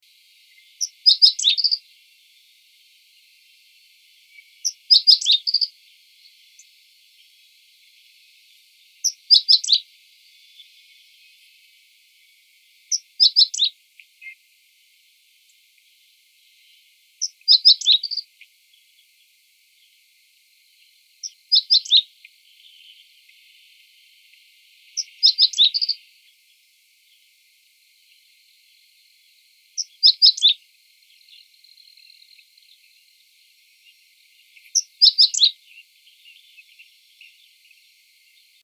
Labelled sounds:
Meadow Bunting (Emberiza cioides)
- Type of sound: song
- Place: jingshan, Hanzhou, Zhejiang, China
- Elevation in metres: 260
- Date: 2021-11-20 10:27